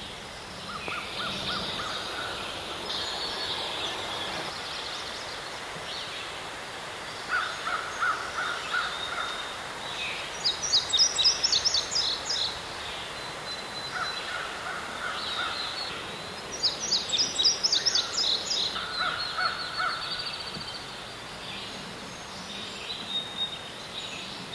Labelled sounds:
Indigo Bunting (Passerina cyanea)
- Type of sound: song